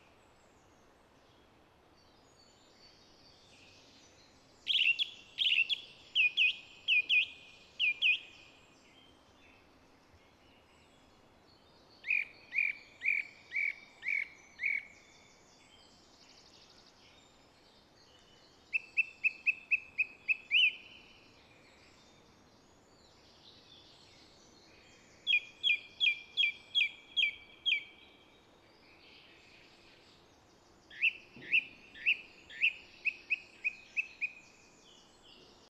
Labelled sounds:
Song Thrush (Turdus philomelos)
- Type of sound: song